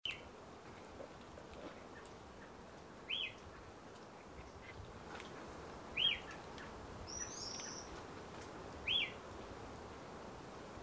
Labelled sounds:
White-crested Elaenia (Elaenia albiceps)
- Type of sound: call
- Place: Bosque Cachil, Peru
- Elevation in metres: 2650
- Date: 2010-07-24 09:12